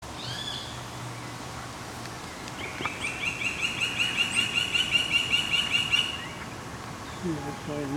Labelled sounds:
Lineated Woodpecker (Dryocopus lineatus)
- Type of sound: song
- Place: La Libertad, El Salvador
- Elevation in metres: 20
- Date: 2016-02-03 14:00